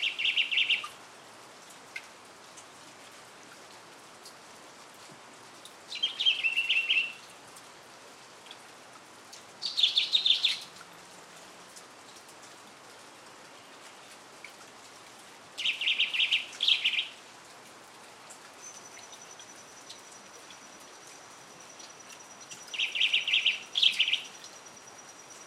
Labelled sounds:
Slaty Robin (Peneothello cyanus)
- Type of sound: song